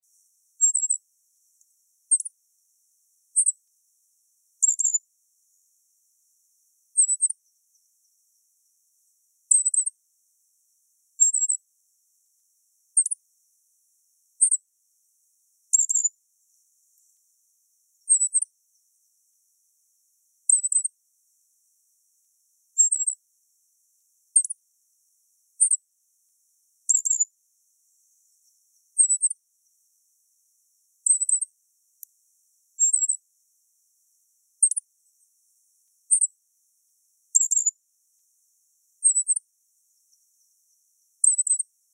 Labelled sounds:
Black-masked Finch (Coryphaspiza melanotis)
- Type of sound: song
- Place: Patrocínio, Minas Gerais State, Brazil
- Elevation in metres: 1250
- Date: 2012-01-14 07:30